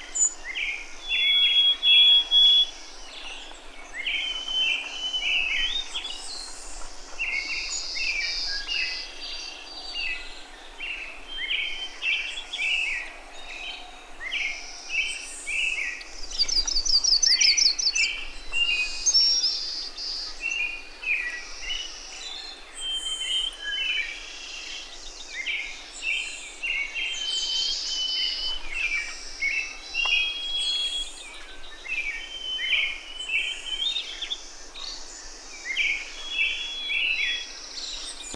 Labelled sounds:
Harris's Sparrow (Zonotrichia querula)